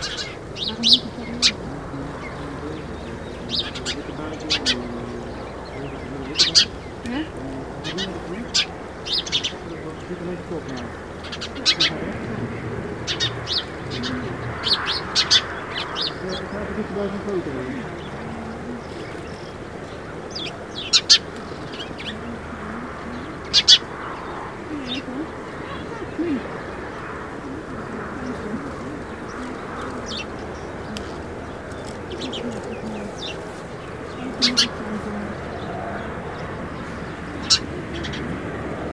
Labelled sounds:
House Sparrow (Passer domesticus)
- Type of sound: call